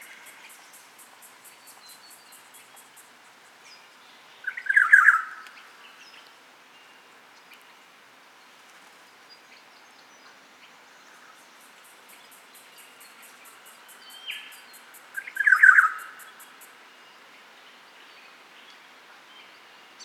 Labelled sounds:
Olive-backed Oriole (Oriolus sagittatus)
- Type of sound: song